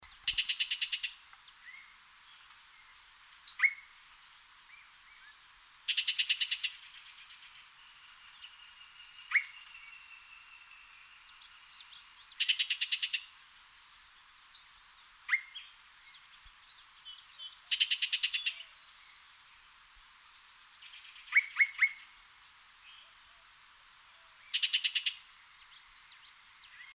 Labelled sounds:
Yellow-breasted Chat (Icteria virens)
- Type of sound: song
- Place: Lake Patagonia, Santa Cruz County, Arizona, United States
- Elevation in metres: 1200
- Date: 2016-08-20 06:00